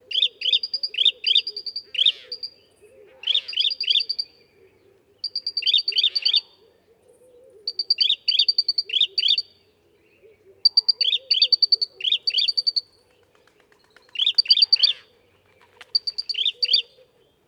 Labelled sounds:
Bar-throated Apalis (Apalis thoracica)
- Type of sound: song
- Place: Chisipite, Harare, Zimbabwe
- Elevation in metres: 1500
- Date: 1995-04-02 06:00